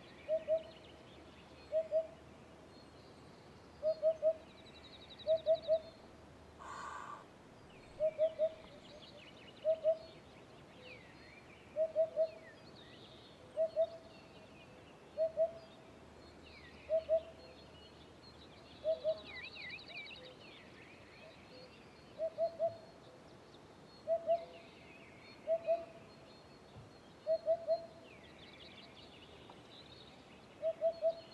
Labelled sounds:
Eurasian Hoopoe (Upupa epops)
- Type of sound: song